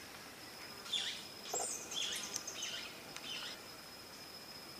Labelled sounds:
Boat-billed Flycatcher (Megarynchus pitangua)
- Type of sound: call
- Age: adult
- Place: Parque Estadual da Serra Dourada, Mossâmedes, Goiás, Brazil
- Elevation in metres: 950
- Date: 2023-12-23 7:52
- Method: in the hand